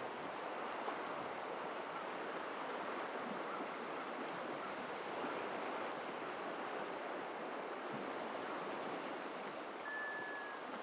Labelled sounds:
Black Scoter (Melanitta americana)
- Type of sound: song